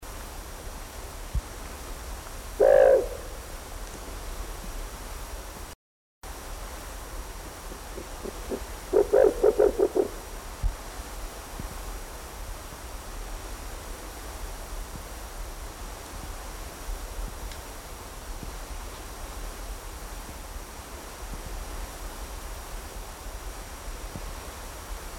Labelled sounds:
Rusty-barred Owl (Strix hylophila)
- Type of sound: call, song
- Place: Itatiaia National Park. Agulhas Negras road, Brazil
- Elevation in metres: 2100
- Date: 1997-05-10 05:50
- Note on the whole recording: At beginning of Agulhas Negras Road - one spontaneous call; thereafter, song after playback